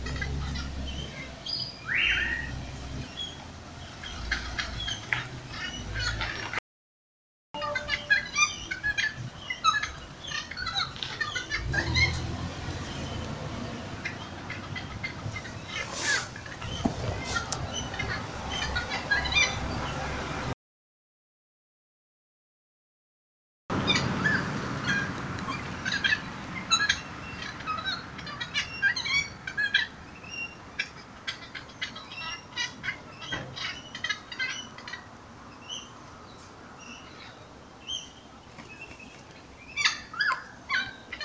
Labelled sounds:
Noisy Friarbird (Philemon corniculatus)
- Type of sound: song